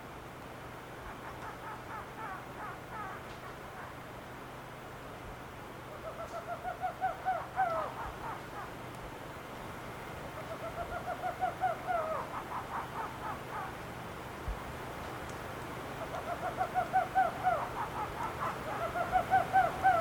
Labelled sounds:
Koepcke's Screech Owl (Megascops koepckeae)
- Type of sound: song